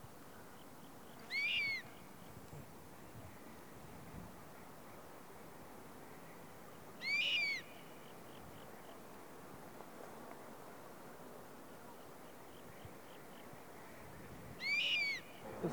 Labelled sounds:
European Honey Buzzard (Pernis apivorus)
- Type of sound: flight call
- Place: Batumi, Adjara, Georgia
- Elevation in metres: 420
- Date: 2015-09-04 15:00
- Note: Flight call of a bird while migrating to S. Overhead bird at Shuamta - Batumi Raptor count Station 2. Sennheizer ME66